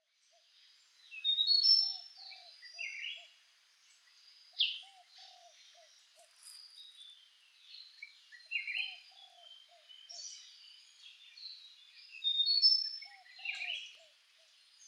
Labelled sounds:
Yellow-bellied Warbler (Abroscopus superciliaris)
- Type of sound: song
- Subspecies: superciliaris
- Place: Phou Phanang (Tun Wealth), Vientiane Prefecture, Laos
- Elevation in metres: 180
- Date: 2021-10-18 07:45